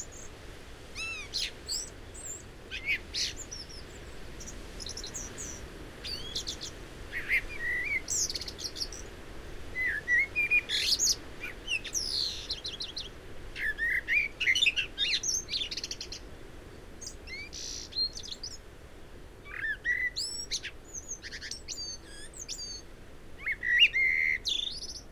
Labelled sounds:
Common Blackbird (Turdus merula)
- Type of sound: song